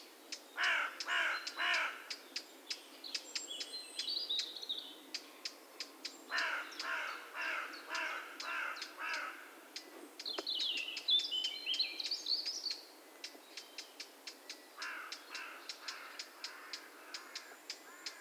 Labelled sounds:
Carrion Crow (Corvus corone)
- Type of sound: flight call
- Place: Buros, Pyrénées-Atlantiques, Nouvelle-Aquitaine, France
- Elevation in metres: 200
- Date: 2021-04-12 10:30